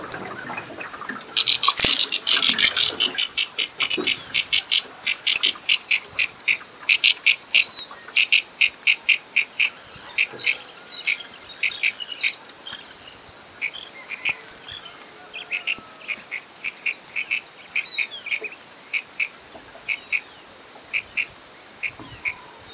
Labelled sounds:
Amazon Kingfisher (Chloroceryle amazona)
- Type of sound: song
- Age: adult
- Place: Santa Rita do Novo Destino, Goiás, Chácara Jayrson, Brazil
- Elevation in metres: 500
- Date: 2020-06-22 6:27